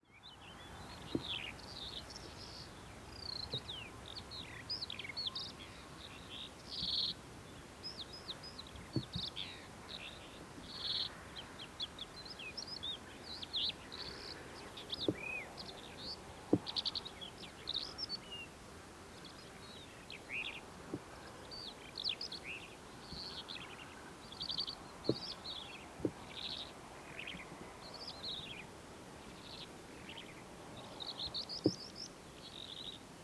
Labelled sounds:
Calandra Lark (Melanocorypha calandra)
- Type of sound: song
- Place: Açude da Apariça, Castro Verde, Beja District, Portugal
- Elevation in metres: 170
- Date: 2023-04-21 15:44